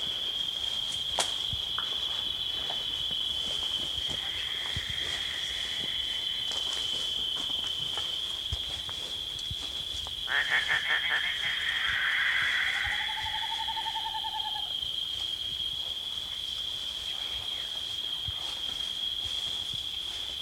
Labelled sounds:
'Santa Marta' Screech-Owl (Megascops sp)
- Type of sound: song